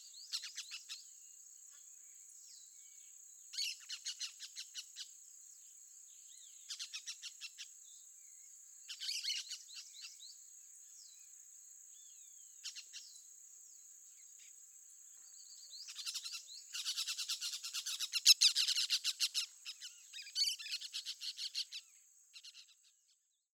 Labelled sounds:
Orange-fronted Parakeet (Eupsittula canicularis)
- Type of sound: call